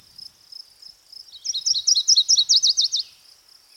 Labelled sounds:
Virginia's Warbler (Leiothlypis virginiae)
- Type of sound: song
- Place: Boulder, Boulder County, Colorado, United States
- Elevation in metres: 2000
- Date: 2018-06-12 09:46